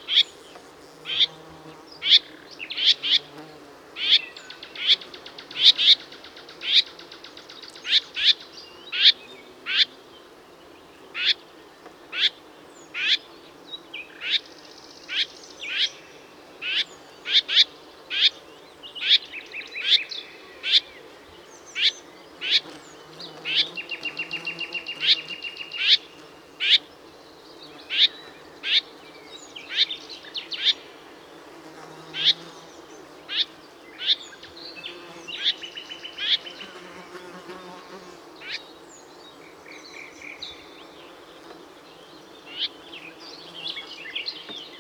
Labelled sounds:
Common Whitethroat (Curruca communis)